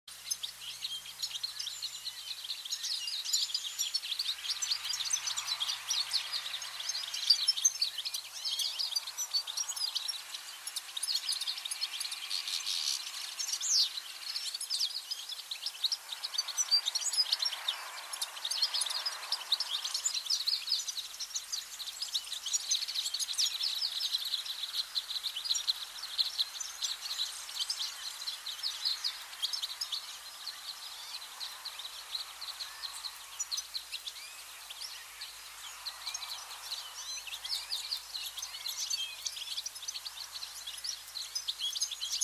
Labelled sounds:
European Goldfinch (Carduelis carduelis)
- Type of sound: call, flight call, subsong
- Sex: female, male
- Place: refugio de la serpiente, estepa, Sevilla, Andalucía, Spain
- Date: 2015-12-21
- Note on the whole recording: Los diversos cortes de este audio corresponden a los momentos en que los pájaros se acercaban a la zona y vocalizban. Grabación obtenida mediante audiotrampeo, dejando la grabadora en un lugar donde hay un comedero artificial y un punto de agua. El lugar tiene un ecosistema muy particular pues es una serranía repoblada con pino carrasco, Pinus Alepensis, y con uno de los mayores sotobosques de España de palmito, chamaerops Humilis